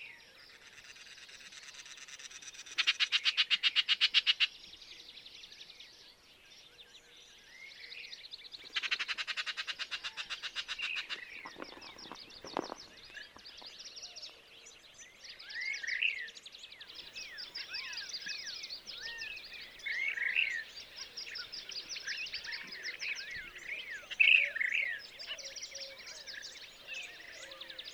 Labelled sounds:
Bullock's Oriole (Icterus bullockii)